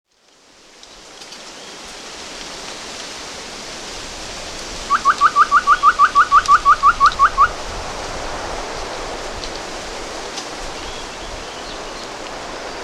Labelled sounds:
Slender-billed Scimitar Babbler (Pomatorhinus superciliaris)
- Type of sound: song
- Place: Mount Fansipan, Vietnam
- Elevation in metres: 2800